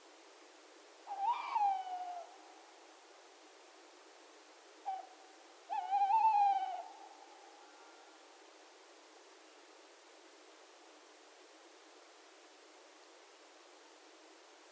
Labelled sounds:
Tawny Owl (Strix aluco)
- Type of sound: song